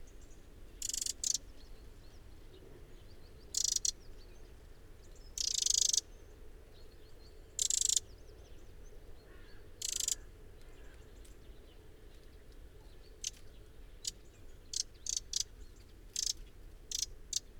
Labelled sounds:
Eurasian Wren (Troglodytes troglodytes)
- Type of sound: call